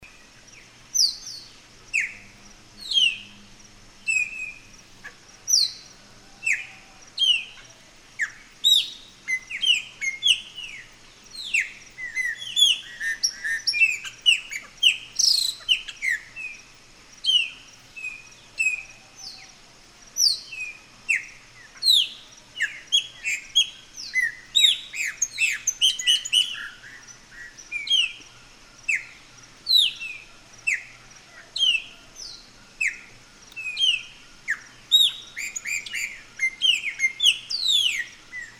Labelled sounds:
Chopi Blackbird (Gnorimopsar chopi)
- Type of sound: song
- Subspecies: chopi
- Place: Lençois, Bahia, Brazil
- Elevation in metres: 400
- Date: 2001-11-24 04:42
- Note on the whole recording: Single bird in coconut palm in garden on edge of town